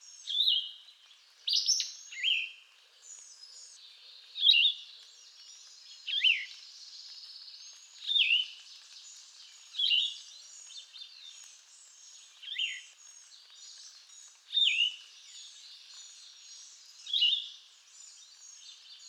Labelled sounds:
Yellow-throated Vireo (Vireo flavifrons)
- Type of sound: song